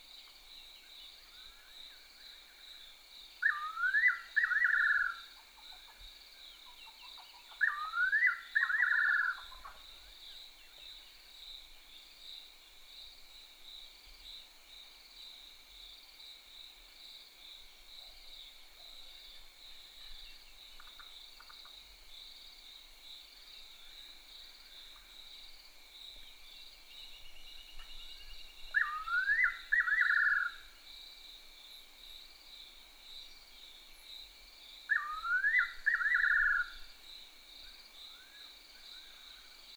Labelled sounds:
Fiery-necked Nightjar (Caprimulgus pectoralis)
- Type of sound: song